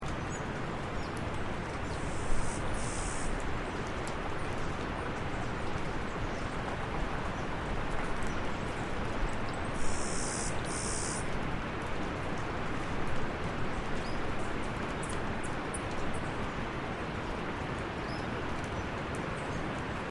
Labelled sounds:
Yellow-browed Sparrow (Ammodramus aurifrons)
- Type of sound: song
- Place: Cabanas Copalinga, Zamora, Zamora-Chinchipe, Ecuador
- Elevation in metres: 1000
- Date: 2011-05-03 08:45
- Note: typical buzzy song given by bird skulking in verbena bush near lodge driveway